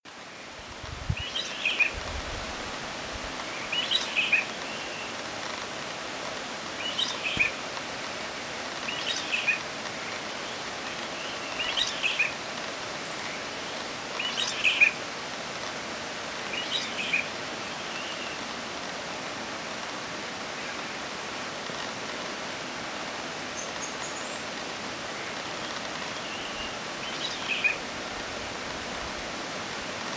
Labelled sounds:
Reunion Bulbul (Hypsipetes borbonicus)
- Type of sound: song
- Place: Saint-Denis, Saint Denis, France
- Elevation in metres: 1300
- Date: 2016-02-28 14:00
- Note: Song given by two individuals from the canopy of climax rainforest on a rainy day